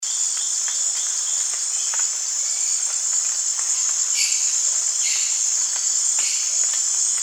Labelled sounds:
Maroon-tailed Parakeet (Pyrrhura melanura)
- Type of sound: flight call
- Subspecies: melanura
- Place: Sacha Lodge, Sucumbios, Ecuador
- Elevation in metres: 250
- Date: 2012-02-05 17:40
- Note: Flight calls of unseen group passing through canopy of humid transitional forest. Dark lighting conditions after a day-long rain